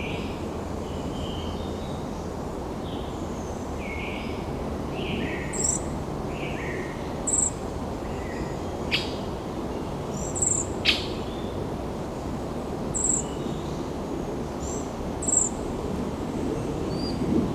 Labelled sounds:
Collared Flycatcher (Ficedula albicollis)
- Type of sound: begging call